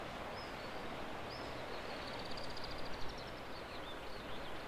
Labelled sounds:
Alpine Swift (Tachymarptis melba)
- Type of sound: call
- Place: Baix Empordà (near Begur), Girona, Catalunya, Spain
- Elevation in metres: 90
- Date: 2020-07-05 11:30